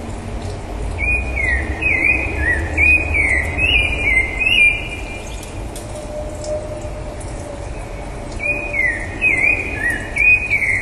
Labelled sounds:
Rufous-bellied Thrush (Turdus rufiventris)
- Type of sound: song